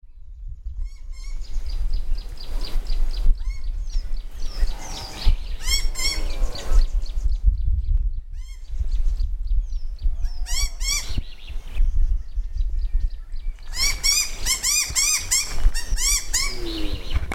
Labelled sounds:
Northern White-crowned Shrike (Eurocephalus ruppelli)
- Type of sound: call
- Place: Near Ikungi, Tanzania
- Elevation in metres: 1240
- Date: 2011-01-22 10:40